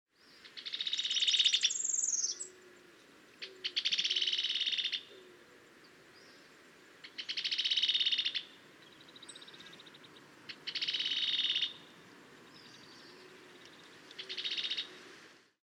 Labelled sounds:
Crested Hornero (Furnarius cristatus)
- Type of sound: km west of Taco Pozo, Salta call
- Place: Argentina
- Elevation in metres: 20
- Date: 2013-10-21 18:00